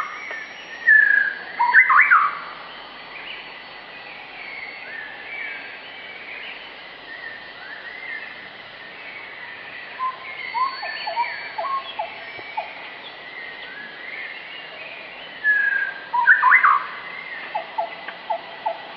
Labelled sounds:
White-rumped Shama (Copsychus malabaricus)
- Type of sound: song